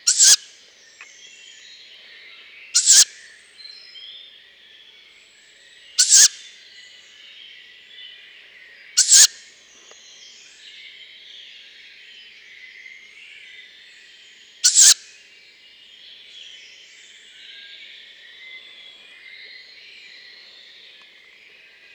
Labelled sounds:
Tawny Owl (Strix aluco)
- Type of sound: begging call